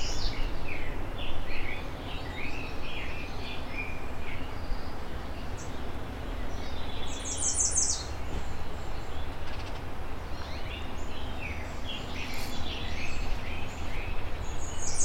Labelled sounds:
American Redstart (Setophaga ruticilla)
- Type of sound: song